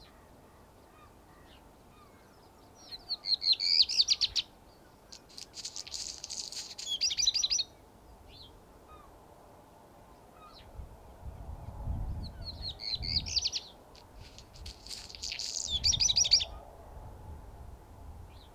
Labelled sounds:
Black Redstart (Phoenicurus ochruros)